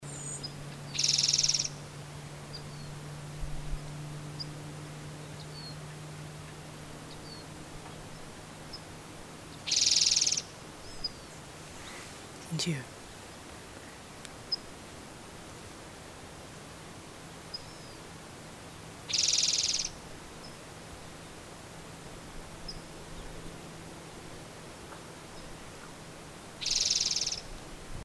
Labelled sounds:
Spotted Towhee (Pipilo maculatus)
- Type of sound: call
- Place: Rancho Palos Verdes, Los Angeles County, California, United States
- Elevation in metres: 260
- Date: 2015-08-05 09:00